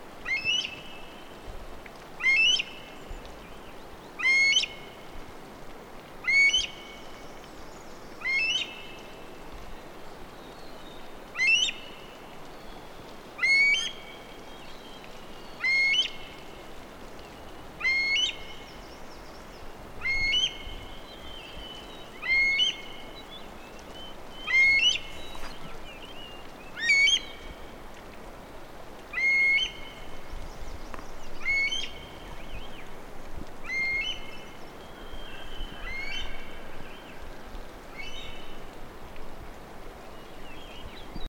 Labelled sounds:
Himalayan Monal (Lophophorus impejanus)